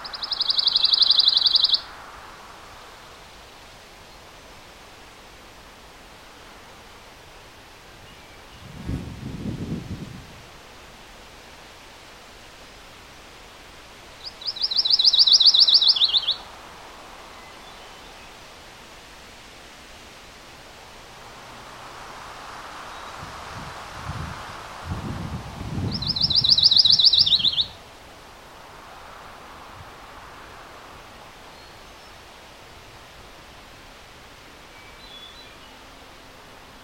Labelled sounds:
Pine Warbler (Setophaga pinus)
- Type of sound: song